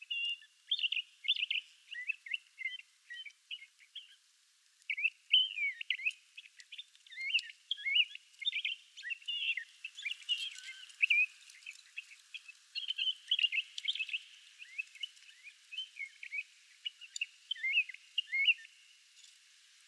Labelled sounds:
LeConte's Thrasher (Toxostoma lecontei)
- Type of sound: song